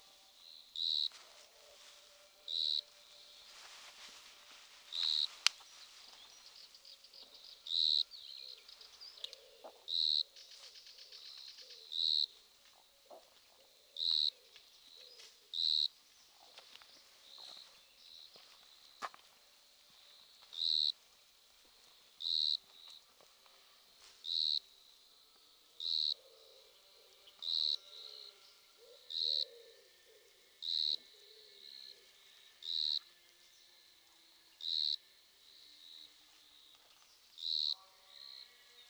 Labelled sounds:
European Greenfinch (Chloris chloris)
- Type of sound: call
- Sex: male
- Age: adult
- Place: Tala, Paphos, Cyprus
- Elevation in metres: 420
- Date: 2024-04-07 19:00